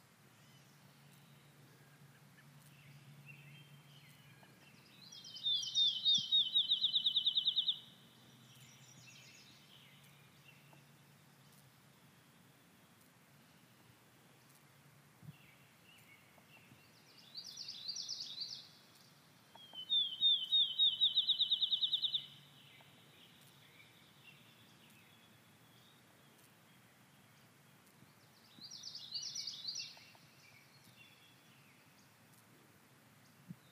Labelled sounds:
Field Sparrow (Spizella pusilla)
- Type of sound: song